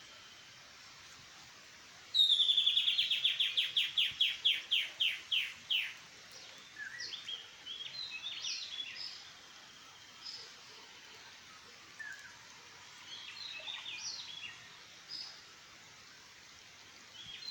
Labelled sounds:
White-bellied Antbird (Myrmeciza longipes)
- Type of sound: song
- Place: El Valle de Antón, Coclé Province, Panama
- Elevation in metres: 600
- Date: 2021-04-18 06:46
- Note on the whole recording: Creek in the background. Unedited recording